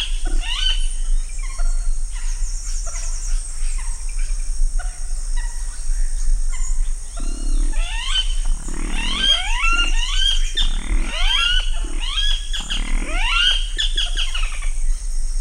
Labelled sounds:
Blackish Rail (Pardirallus nigricans)
- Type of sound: duet